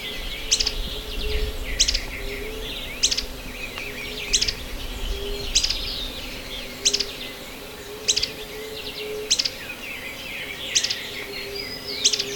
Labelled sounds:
White-throated Tyrannulet (Mecocerculus leucophrys)
- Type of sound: dawn song